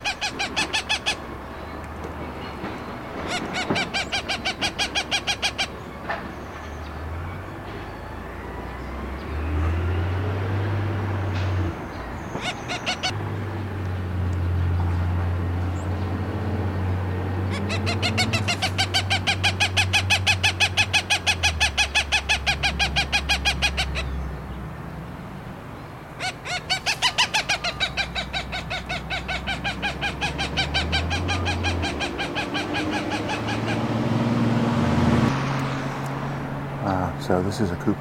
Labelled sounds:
Cooper's Hawk (Accipiter cooperii)
- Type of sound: alarm call
- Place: East Loma Alta Drive, Altadena, Los Angeles County, California, United States
- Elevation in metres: 460
- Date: 2017-09-28 08:33
- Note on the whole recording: Recorded in a suburban neighborhood as the hawk was mobbing a great horned owl. My voice and a recycling truck are also audible. Equipment: Sony PCM-M10 recorder and a Sennheiser ME67 microphone. Edits: trimmed and normalized to -3 dB